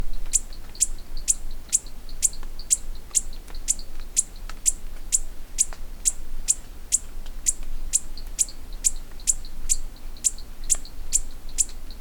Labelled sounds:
Buff-thighed Puffleg (Haplophaedia assimilis)
- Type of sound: call
- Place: Tokoaque, Madidi NP, La Paz, Bolivia
- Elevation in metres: 2470
- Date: 2012-02-24 13:40
- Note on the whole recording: Bird perched in understory